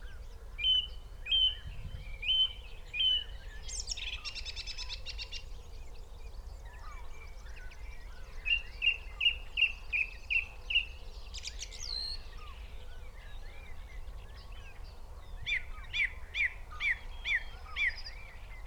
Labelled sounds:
Song Thrush (Turdus philomelos)
- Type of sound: song